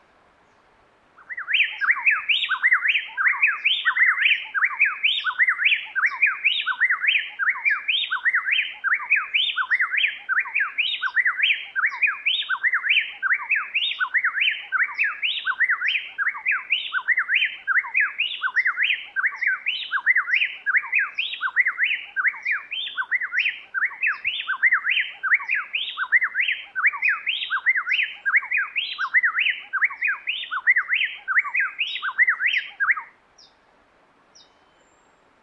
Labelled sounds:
Plain-tailed Wren (Pheugopedius euophrys)
- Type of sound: duet
- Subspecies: longipes
- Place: Cuyuja (near Mospa), Quijos, Napo, Ecuador
- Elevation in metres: 2800
- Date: 2016-02-01 09:30